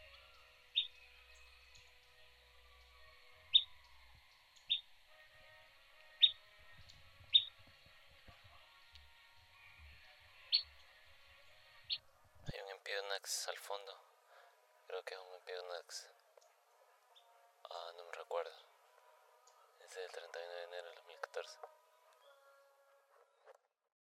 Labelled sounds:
Hammond's Flycatcher (Empidonax hammondii)
- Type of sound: call